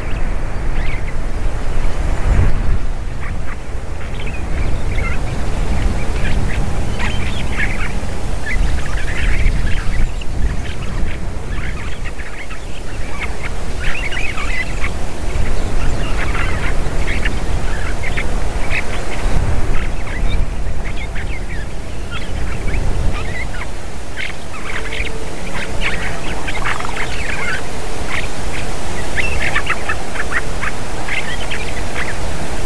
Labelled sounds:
Fieldfare (Turdus pilaris)
- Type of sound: song